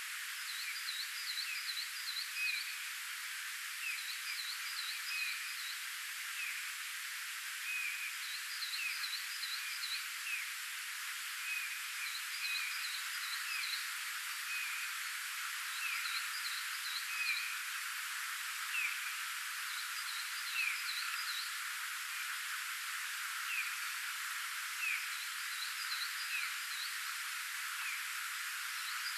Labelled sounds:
Eurasian Bullfinch (Pyrrhula pyrrhula)
- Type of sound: call